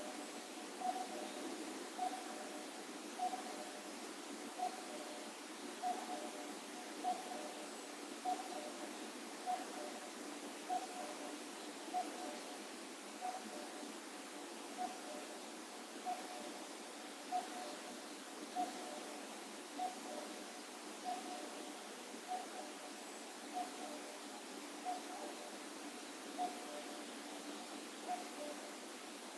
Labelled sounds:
Common Cuckoo (Cuculus canorus)
- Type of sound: song